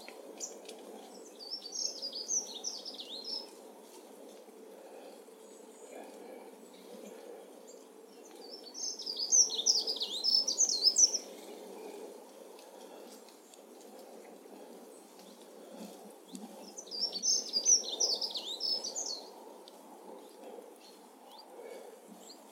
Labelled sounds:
Dunnock (Prunella modularis)
- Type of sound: song